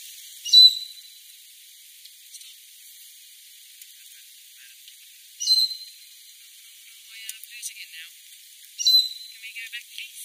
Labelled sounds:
Chestnut-eared Aracari (Pteroglossus castanotis)
- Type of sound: call
- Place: Cristalino Jungle Lodge, MT, Brazil
- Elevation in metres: 260
- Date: 2017-08-14 11:00